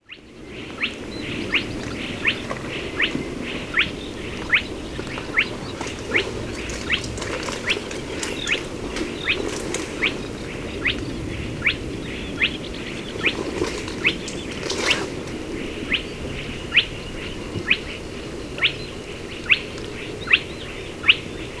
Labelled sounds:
Spotted Crake (Porzana porzana)
- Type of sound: song
- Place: Lövsund, Nyköping Municipality, Södermanlands län, Sweden
- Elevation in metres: 10
- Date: 2021-05-17 22:40